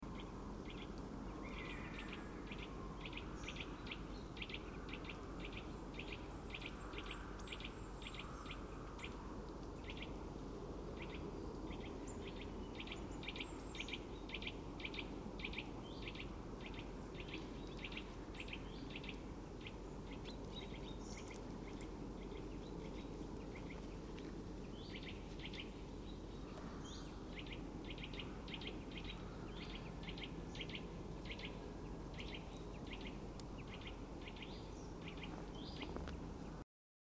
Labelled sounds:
Eurasian Nuthatch (Sitta europaea)
- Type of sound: call
- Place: Le Montellier, Ain, Auvergne-Rhône-Alpes, France
- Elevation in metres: 280
- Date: 2018-12-28 08:30